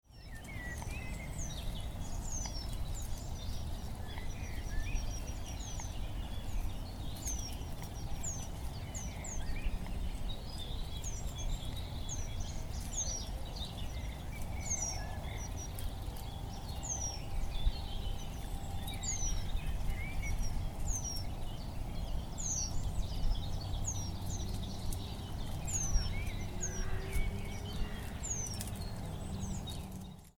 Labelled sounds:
Eurasian Penduline Tit (Remiz pendulinus)
- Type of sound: call
- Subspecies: pendulinus
- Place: Marais de l'Etournel, Pougny, Ain, France
- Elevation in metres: 340
- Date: 2008-04-12
- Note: Group of spring migrants feeding in reeds